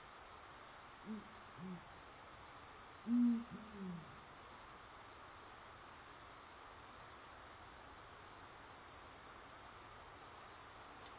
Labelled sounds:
Blakiston's Fish Owl (Bubo blakistoni)
- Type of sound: duet